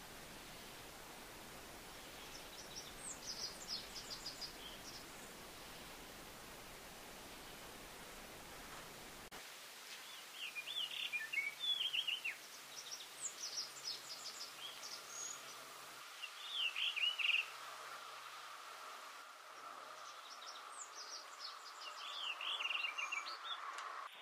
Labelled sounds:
Blue Rock Thrush (Monticola solitarius)
- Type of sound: song